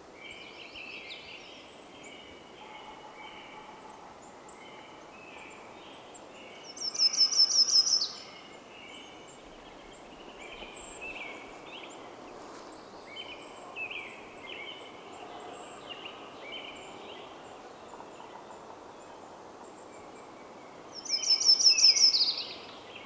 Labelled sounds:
Myrtle Warbler (Setophaga coronata)
- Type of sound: song